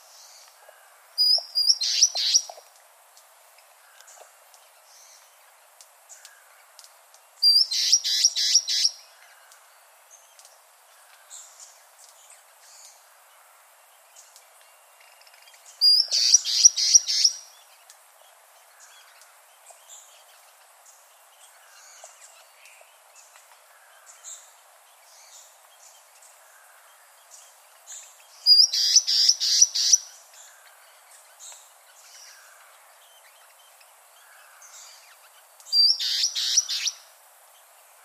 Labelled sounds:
Rufous-tailed Antbird (Drymophila genei)
- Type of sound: song
- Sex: male
- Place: Itatiaia National Park. Agulhas Negras road, Brazil
- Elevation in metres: 1700
- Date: 2015-12-16 10:30